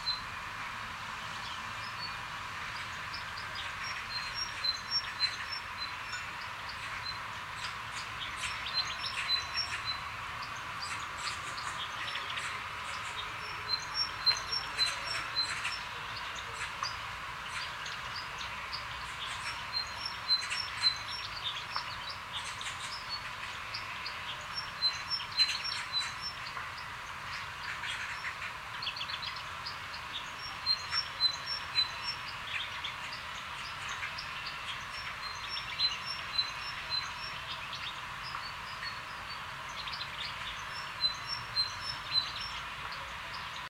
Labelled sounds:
Forest Wagtail (Dendronanthus indicus)
- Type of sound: song